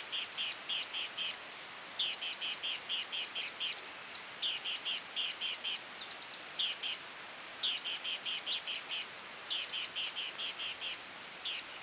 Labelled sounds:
Rufescent Prinia (Prinia rufescens)